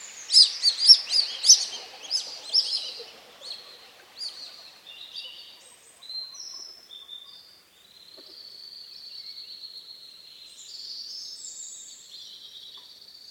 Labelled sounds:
Alpine Swift (Tachymarptis melba)